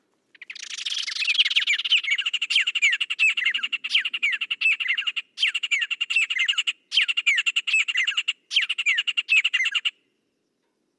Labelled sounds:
White-rumped Tanager (Cypsnagra hirundinacea)
- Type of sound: call
- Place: Mucugê, Bahia, Brazil
- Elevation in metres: 950
- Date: 2017-03-30 07:00